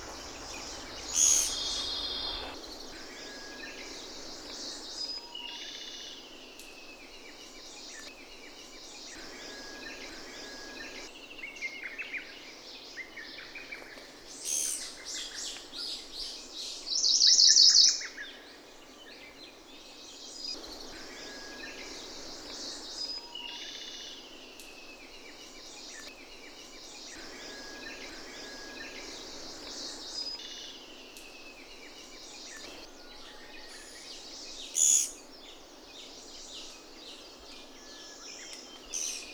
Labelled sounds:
Japanese Pygmy Woodpecker (Yungipicus kizuki)